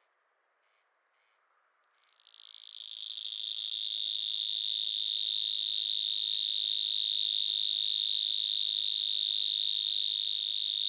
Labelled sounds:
Savi's Warbler (Locustella luscinioides)
- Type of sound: song